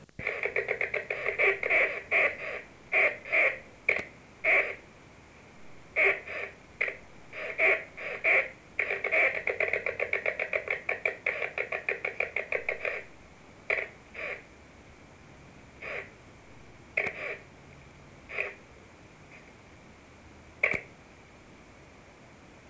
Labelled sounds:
Poecilimon martinae
- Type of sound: calling song, female song
- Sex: female, male
- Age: adult
- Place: Antalya, 10 km ö Kumluca (ca. 70 km ssw Antalya) (30° 22' E, 36° 23' N), elev. 300 m, coll. K.-G. Heller, location: loc_HEL00011, Turkey
- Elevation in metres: 300
- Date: 2000-06-06
- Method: studio recording
- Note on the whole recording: original filename: POMT0015.wav, original species name: P. m. martinae, Männchen bat-detector